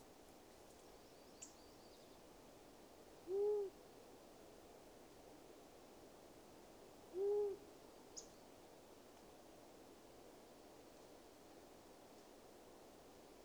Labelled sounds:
Long-eared Owl (Asio otus)
- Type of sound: song